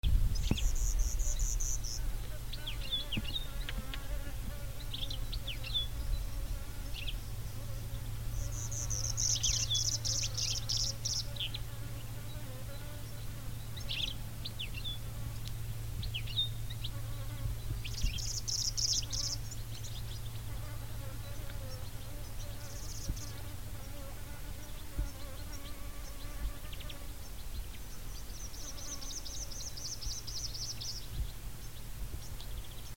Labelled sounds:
Cyprus Wheatear (Oenanthe cypriaca)
- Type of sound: song
- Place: Baths of Aphrodite, Cyprus
- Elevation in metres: 60
- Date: 2018-04-02 09:00